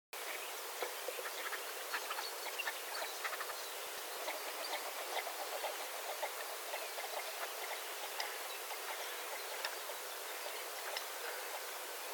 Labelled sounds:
Northern Shoveler (Spatula clypeata)
- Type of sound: flight call
- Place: Arrondissement de Mont-de-Marsan (near Cazères-sur-l'Adour), Landes, Nouvelle-Aquitaine, France
- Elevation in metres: 70
- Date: 2023-03-12 11:30